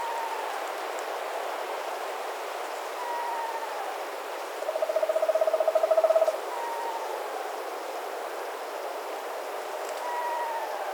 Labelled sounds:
Eastern Screech Owl (Megascops asio)